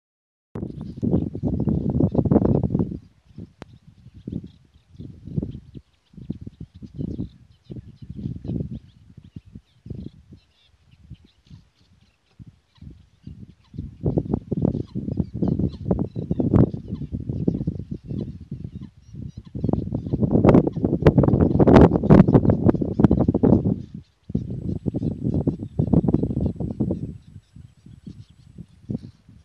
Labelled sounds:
Eurasian Reed Warbler (Acrocephalus scirpaceus)
- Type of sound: song
- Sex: male
- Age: adult
- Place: Beyşehir, Konya, Turkey
- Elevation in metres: 1100
- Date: 2017-04-22 16:30